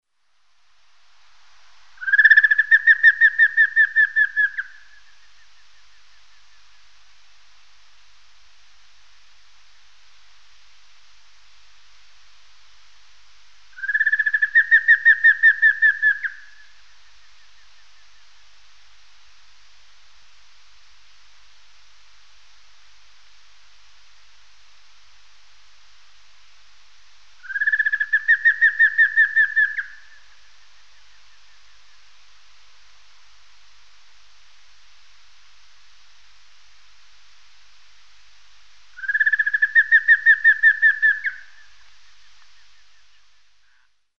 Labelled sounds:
Giant Antshrike (Batara cinerea)
- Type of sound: song
- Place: Arroyo Martires, Misiones, Argentina
- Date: 1996-08-09